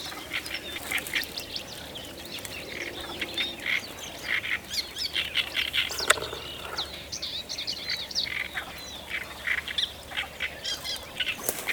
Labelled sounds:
Great Reed Warbler (Acrocephalus arundinaceus)
- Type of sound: song